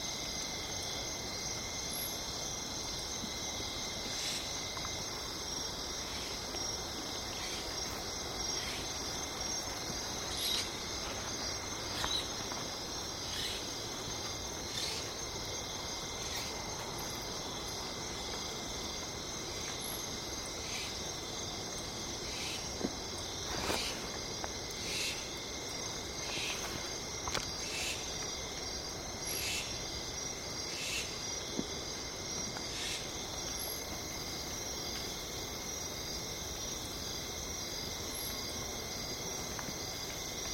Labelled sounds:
American Barn Owl (Tyto furcata)
- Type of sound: call